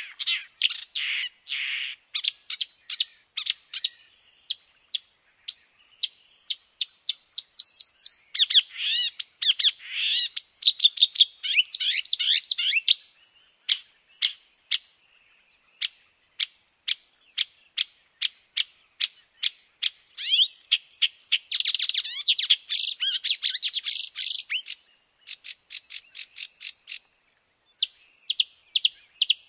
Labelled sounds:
Marsh Warbler (Acrocephalus palustris)